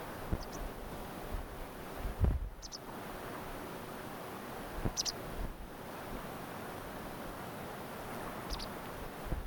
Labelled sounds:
White Wagtail (Motacilla alba)
- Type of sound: flight call
- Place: Arrondissement de Lannion (near Pleubian), Côtes-d'Armor, Brittany, France
- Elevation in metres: 3
- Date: 2021-10-27 10:00